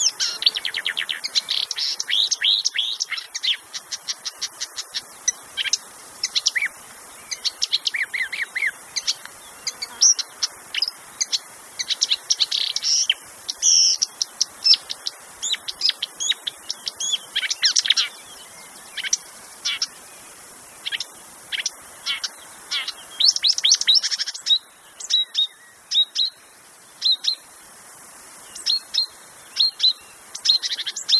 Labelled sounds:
Marsh Warbler (Acrocephalus palustris)
- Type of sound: song